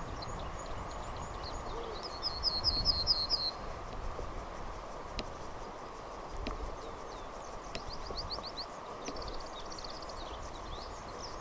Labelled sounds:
Pine Bunting (Emberiza leucocephalos)
- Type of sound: song